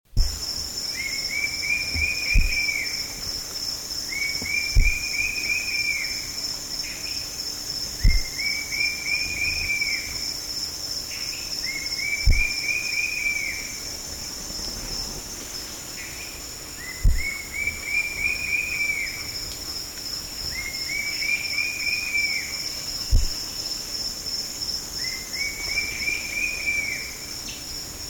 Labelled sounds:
Citron-bellied Attila (Attila citriniventris)
- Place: PNN Chiribiquete, cunaré- Amú, Colombia
- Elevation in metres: 350
- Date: 2001-01-02